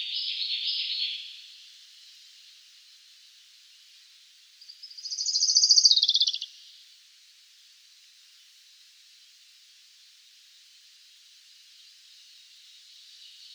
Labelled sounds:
Orange-crowned Warbler (Leiothlypis celata)
- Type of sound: song